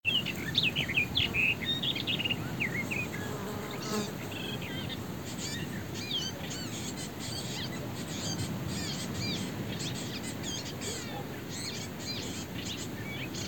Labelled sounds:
Garden Warbler (Sylvia borin)
- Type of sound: song
- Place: Astuera (near Colunga), Asturias, Principado de Asturias, Spain
- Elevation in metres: 20
- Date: 2020-07-04 16:48
- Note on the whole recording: Grabado en zona arbustiva junto al mar